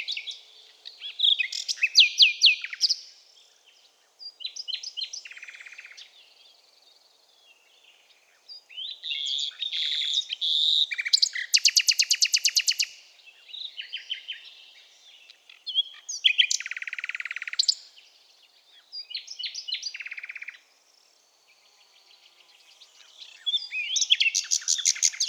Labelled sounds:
Common Nightingale (Luscinia megarhynchos)
- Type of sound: song